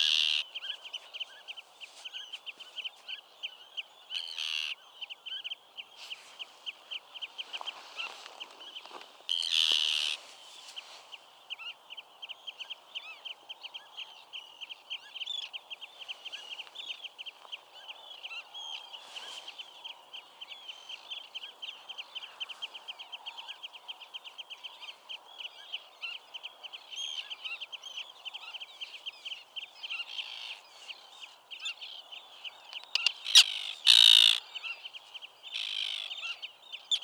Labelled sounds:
Arctic Tern (Sterna paradisaea)